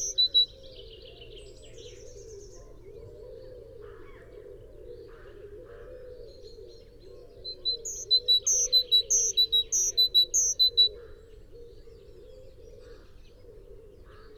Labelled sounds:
Great Tit (Parus major)